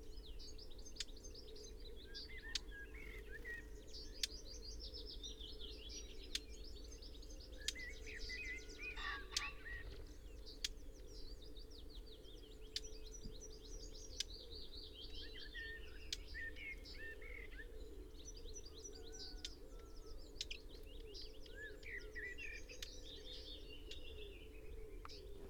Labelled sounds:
Lesser Whitethroat (Curruca curruca)
- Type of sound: call